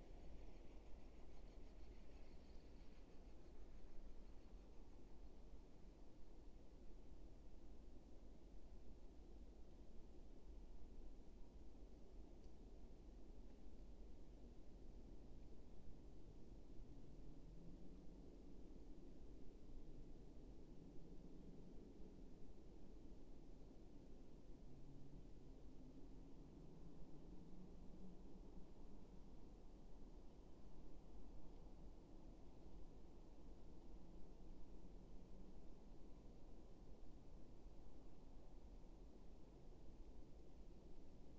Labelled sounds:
Great Grey Owl (Strix nebulosa)
- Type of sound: song